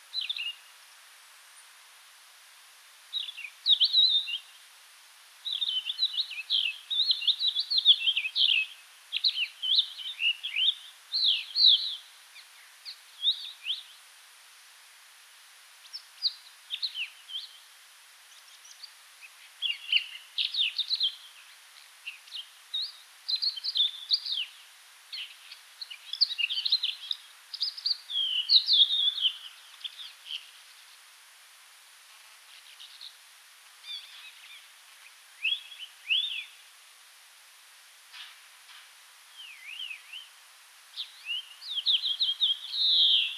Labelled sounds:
Crested Lark (Galerida cristata)